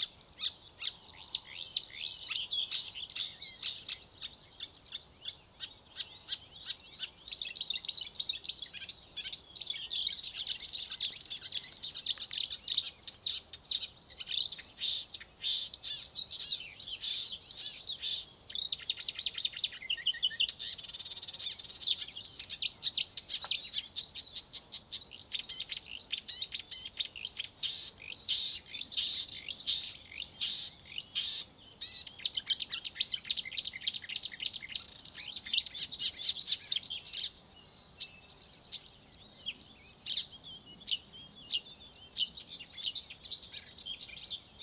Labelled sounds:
Marsh Warbler (Acrocephalus palustris)
- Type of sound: song